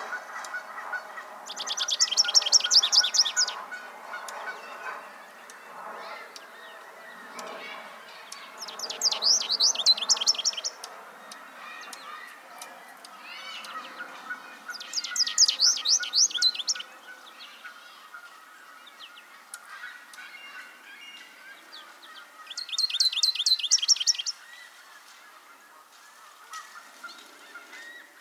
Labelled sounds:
American Goldfinch (Spinus tristis)
- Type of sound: song